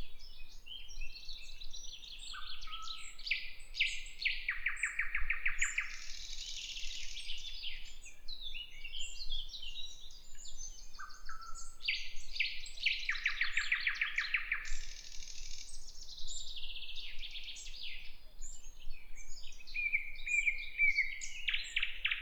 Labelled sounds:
Thrush Nightingale (Luscinia luscinia)
- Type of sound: song